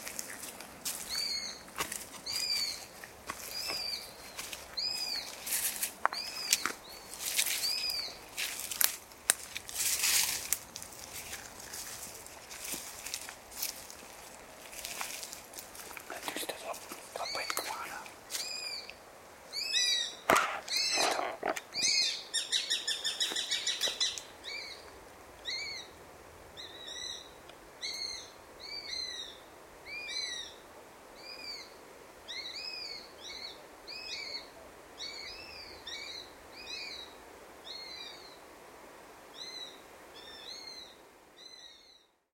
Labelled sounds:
Eurasian Sparrowhawk (Accipiter nisus)
- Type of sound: call